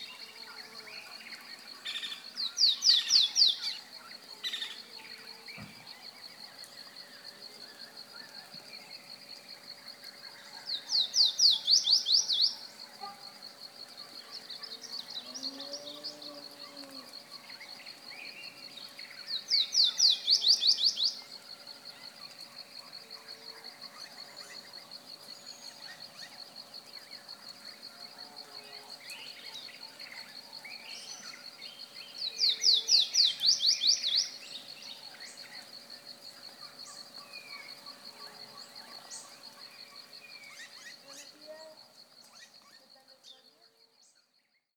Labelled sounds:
Cinnamon-rumped Seedeater (Sporophila torqueola)
- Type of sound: song